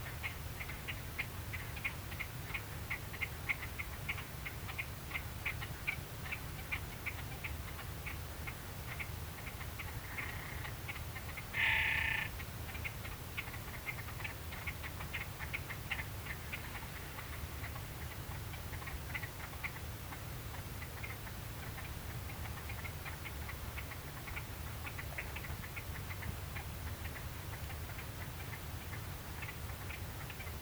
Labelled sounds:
Great Crested Grebe (Podiceps cristatus)
- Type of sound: call